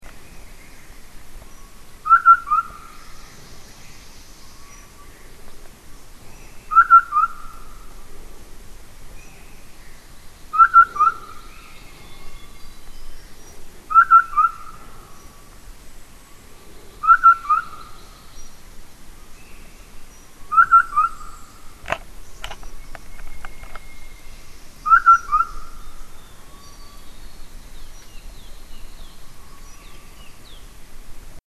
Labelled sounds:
Streak-breasted Scimitar Babbler (Pomatorhinus ruficollis)
- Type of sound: song
- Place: namling, Bhutan
- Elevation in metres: 2000
- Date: 2011-07-04 8:00